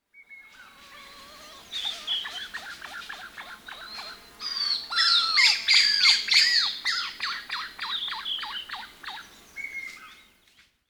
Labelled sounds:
Blood Pheasant (Ithaginis cruentus)
- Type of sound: song
- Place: Rasuwa (near Langtang), Bagmati, Central Region, Nepal
- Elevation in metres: 5600
- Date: 2013-03-25 09:00